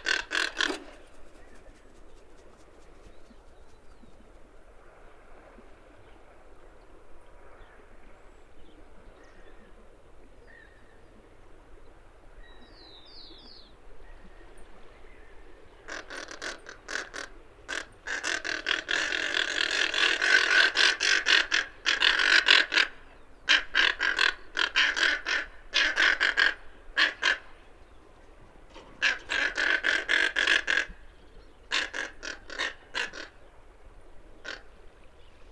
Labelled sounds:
Crested Caracara (Caracara plancus)
- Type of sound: call